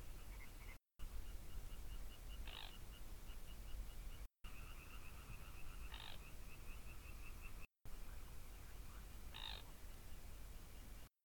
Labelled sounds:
Baillon's Crake (Zapornia pusilla)
- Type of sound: call